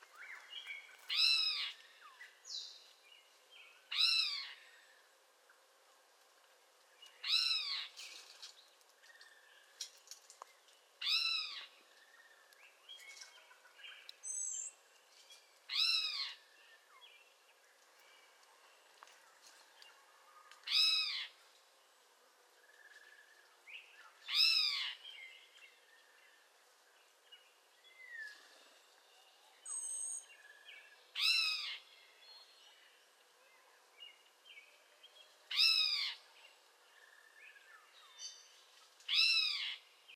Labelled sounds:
Spotted Towhee (Pipilo maculatus)
- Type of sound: call